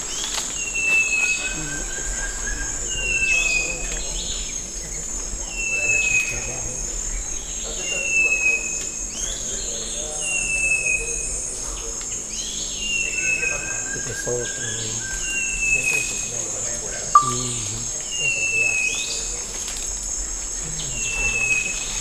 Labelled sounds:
Tawny-crowned Greenlet (Tunchiornis ochraceiceps)
- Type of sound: song
- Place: CIA - IIAP KM 26, Carretera Iquitos Nauta, Maynas, Loreto, Peru
- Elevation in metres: 130
- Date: 2019-06-06 10:30
- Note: Se escuchó a la especie en un bosque de tierra firme, probablemente a 2 m de altura del nivel del suelo, se encontraba acompañando una bandada mixta de dosel